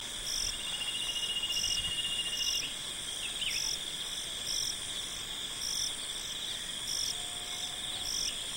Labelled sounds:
Trilling Cisticola (Cisticola woosnami)
- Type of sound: song
- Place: Sanya Juu, Moshi, Tanzania
- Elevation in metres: 1200
- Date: 2000-04-01 12:00
- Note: Kiifufu farm, Video8